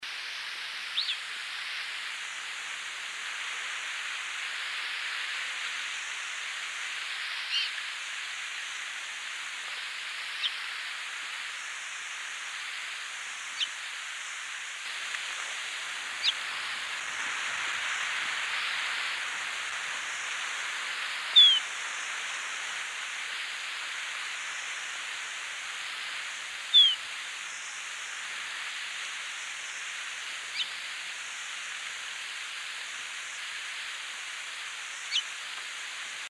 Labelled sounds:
Plumbeous Seedeater (Sporophila plumbea)
- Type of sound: call
- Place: Rio Curiaú, Macapá, Amapá, Brazil
- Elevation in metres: 15
- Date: 1996-11-18 10:50